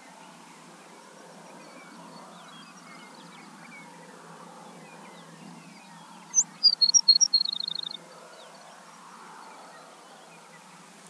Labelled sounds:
Baird's Sparrow (Centronyx bairdii)
- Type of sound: song